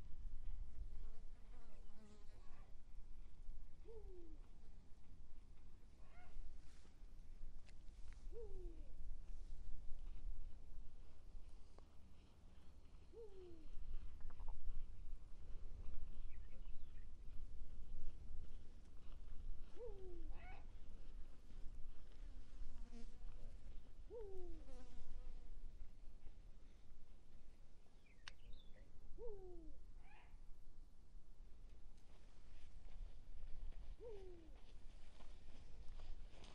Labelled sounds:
Pharaoh Eagle-Owl (Bubo ascalaphus)